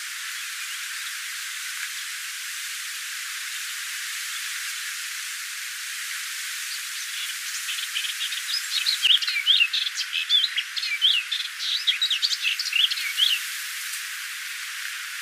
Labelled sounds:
Melodious Warbler (Hippolais polyglotta)
- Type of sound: song